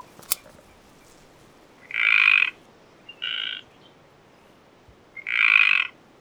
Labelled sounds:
Mediterranean Tree Frog (Hyla meridionalis)
- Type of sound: advertisement call
- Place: Arrondissement d'Arles (near Arles), Bouches-du-Rhone, Provence-Alpes-Côte d'Azur, France
- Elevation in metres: 0
- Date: 2024-04-23 01:00